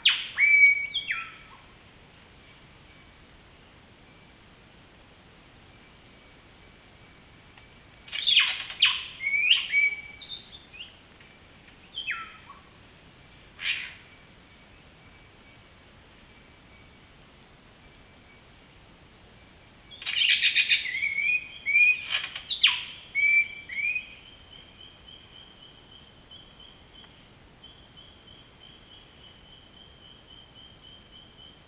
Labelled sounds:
Tooth-billed Bowerbird (Scenopoeetes dentirostris)
- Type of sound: song